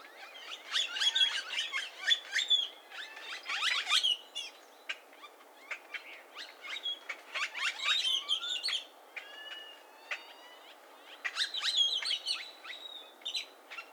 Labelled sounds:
Great-tailed Grackle (Quiscalus mexicanus)